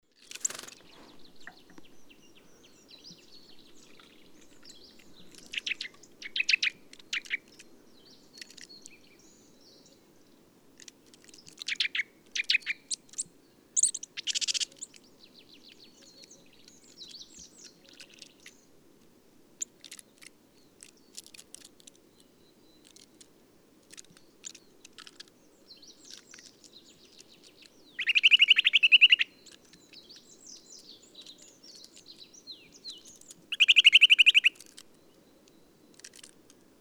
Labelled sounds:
Eurasian Nuthatch (Sitta europaea)
- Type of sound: call, song
- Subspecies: asiatica
- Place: Chuluut Gol, Mongolia
- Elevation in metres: 2240
- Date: 2013-05-24 06:15